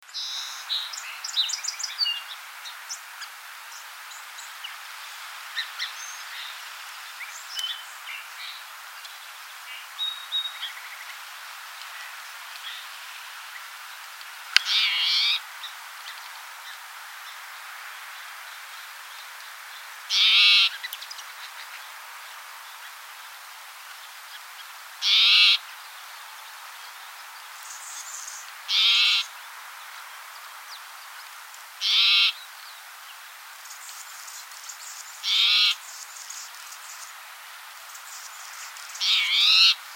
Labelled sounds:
Spotted Towhee (Pipilo maculatus)
- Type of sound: call
- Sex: male
- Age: adult
- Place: Willamette Bluff, North Portland, Multnomah County, Oregon, United States
- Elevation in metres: 50
- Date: 2019-03-04 11:49